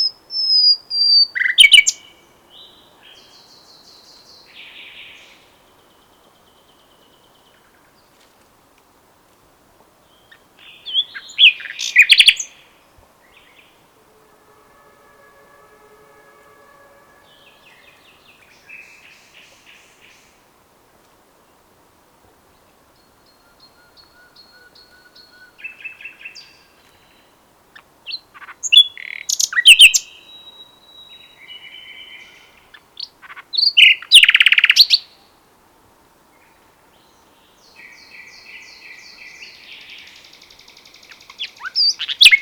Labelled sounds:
Common Nightingale (Luscinia megarhynchos)
- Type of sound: song